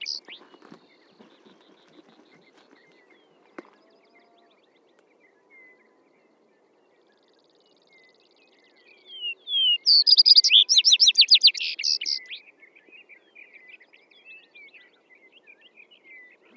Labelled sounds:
Vesper Sparrow (Pooecetes gramineus)
- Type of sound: song